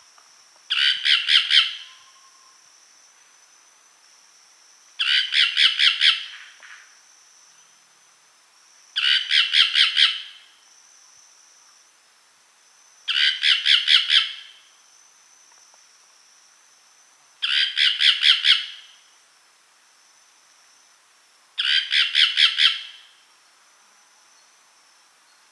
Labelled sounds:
Pernambuco Foliage-gleaner (Automolus lammi)
- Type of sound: song